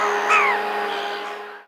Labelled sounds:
Common Gull (Larus canus)
- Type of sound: flight call
- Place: Yverdon-les-Bains, Vaud, Switzerland
- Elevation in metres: 440
- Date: 2021-01-18 08:30